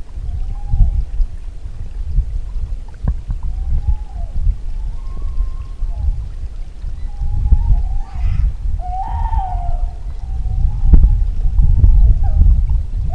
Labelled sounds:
Tawny Owl (Strix aluco)